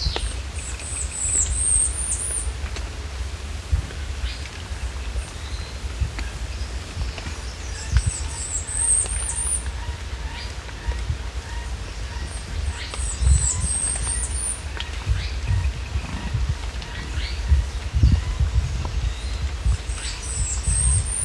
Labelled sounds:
Tanager Finch (Oreothraupis arremonops)
- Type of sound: song